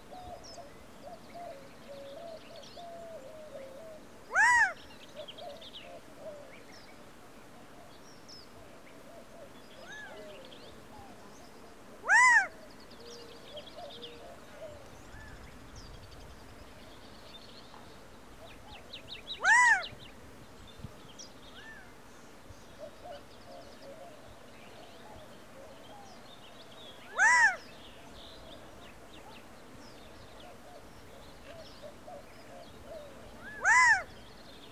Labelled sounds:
Gambel's Quail (Callipepla gambelii)